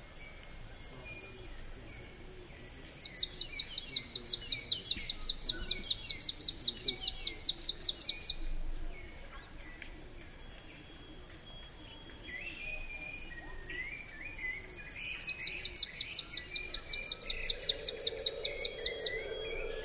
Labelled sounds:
Black Sunbird (Leptocoma aspasia)
- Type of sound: song